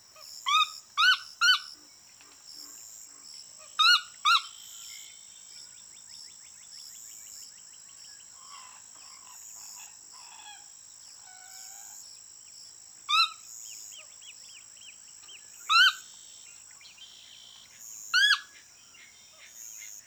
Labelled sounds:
Sora (Porzana carolina)
- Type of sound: call